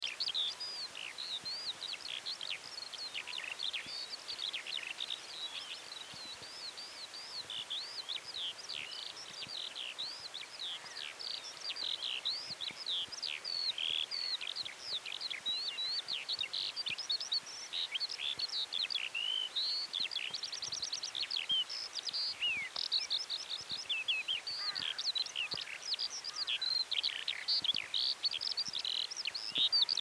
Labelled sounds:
Eurasian Skylark (Alauda arvensis)
- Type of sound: song
- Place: Dwingelderveld, Drenthe, Netherlands
- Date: 2009-04-11